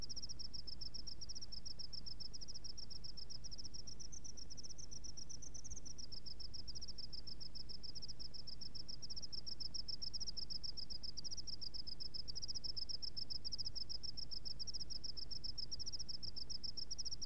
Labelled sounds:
Oceanic field cricket (Teleogryllus oceanicus)
- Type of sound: calling song
- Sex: male
- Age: adult
- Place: Hawaii, Big Island, Hilo University Camp, United States
- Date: 1993-08-04
- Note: Filename: 0682_4te.wav; light: dark; tape no.: SO5/93; filter: cut below 500 Hz; kein direkter Beleg